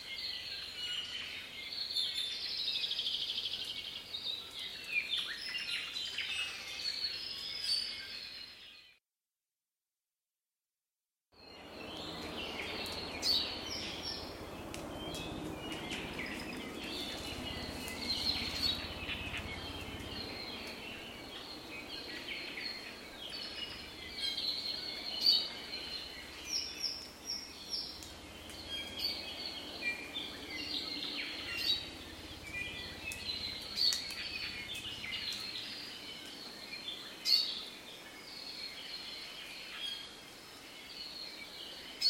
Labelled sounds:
Hawaii Creeper (Loxops mana)